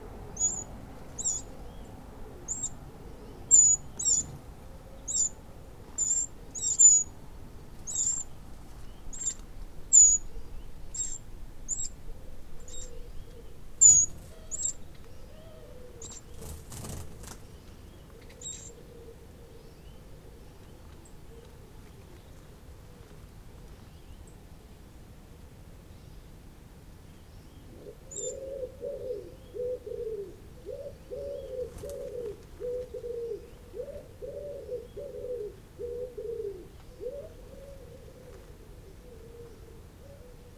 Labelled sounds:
Eurasian Wren (Troglodytes troglodytes)
- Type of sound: call
- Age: juvenile
- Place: Ryedale District (near Helperthorpe), North Yorkshire, England, United Kingdom
- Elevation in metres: 80
- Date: 2014-07-19 17:53
- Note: Wren calls ... not filtered ... parabolic ... recently fledged youngsters